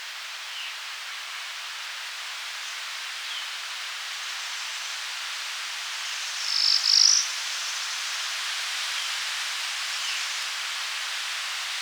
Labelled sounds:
Cerulean Warbler (Setophaga cerulea)
- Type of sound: song